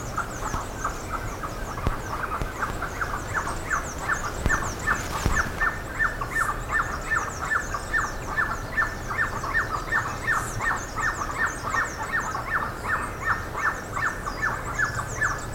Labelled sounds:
Andean Guan (Penelope montagnii)
- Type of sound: call